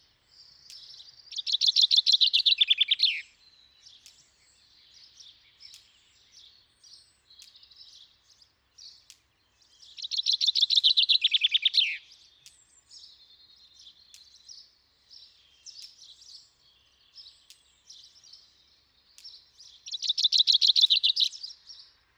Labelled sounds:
Common Chaffinch (Fringilla coelebs)
- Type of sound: song
- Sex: male
- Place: Plélan-le-Grand, Ille-et-Vilaine, Bretagne, France
- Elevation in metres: 130
- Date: 2021-02-25 10:57